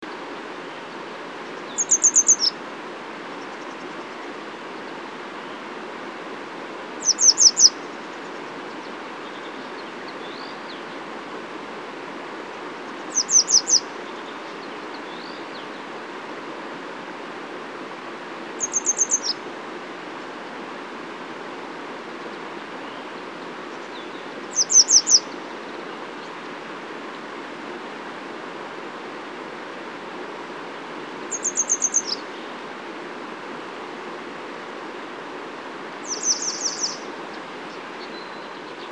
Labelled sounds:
Grey Wagtail (Motacilla cinerea)
- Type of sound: song
- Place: El Barco de Ávila - Piedrahíta (Alto Tormes y Valle del Corneja) (near Santa María de los Caballeros), Ávila, Castile and León, Spain
- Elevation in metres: 2000
- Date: 1995-06-26